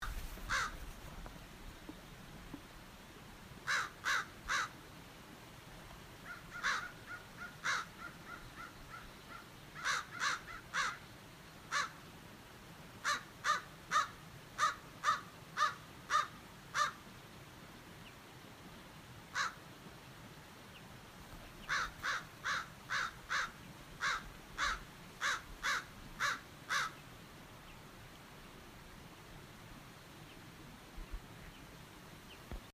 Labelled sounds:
American Crow (Corvus brachyrhynchos)
- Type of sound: alarm call, call
- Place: Winnemucca, Humboldt County, Nevada, United States
- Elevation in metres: 1800
- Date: 2016-06-12 05:30
- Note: Flying in circles around my head about 25' above me and presumably alarmed due to a nearby nest that I was unable to locate. Sagebrush grazing land at the bottom of a narrow riparian canyon with a smattering of large cottonwoods nearby